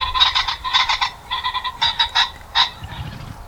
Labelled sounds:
Common Pheasant (Phasianus colchicus)
- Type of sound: call
- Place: Happy Island, Hebei, China
- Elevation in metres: 2
- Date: 2010-09-25